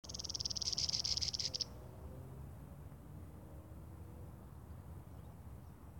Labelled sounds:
Karoo Prinia (Prinia maculosa)
- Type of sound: call, song
- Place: Cavalli Wine and Stud Farm, Western Cape, South Africa
- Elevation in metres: 130
- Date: 2016-01-27 09:00